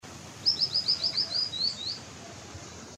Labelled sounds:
Tropical Gnatcatcher (Polioptila plumbea)
- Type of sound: song
- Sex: male
- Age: adult
- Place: Coqueiro Seco, Alagoas, Brazil
- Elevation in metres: 20
- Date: 2020-09-16 07:30